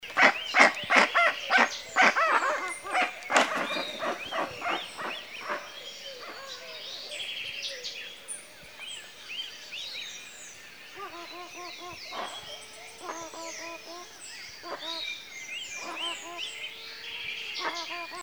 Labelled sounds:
Dusky-legged Guan (Penelope obscura)
- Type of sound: alarm call
- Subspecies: bronzina
- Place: Itatiaia National Park - Donati Hotel, Brazil
- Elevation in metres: 950
- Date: 2010-10-24 06:31